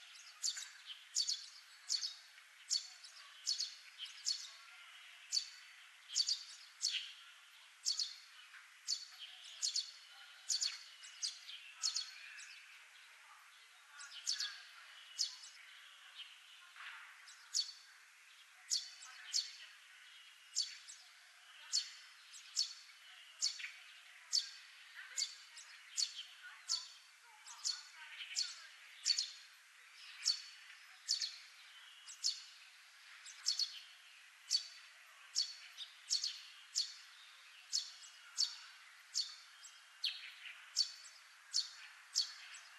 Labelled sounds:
Eurasian Tree Sparrow (Passer montanus)